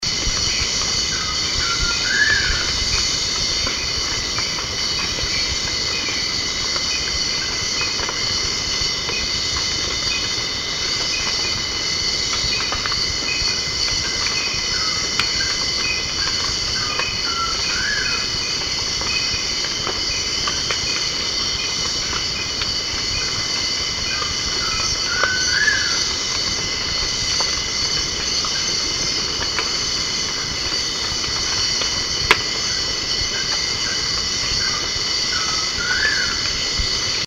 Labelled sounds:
Choco Poorwill (Nyctiphrynus rosenbergi)
- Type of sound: song
- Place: Esmeraldas: 18.5 road km NNW Alto Tambo, Ecuador
- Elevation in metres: 450
- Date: 1992-02-16 19:10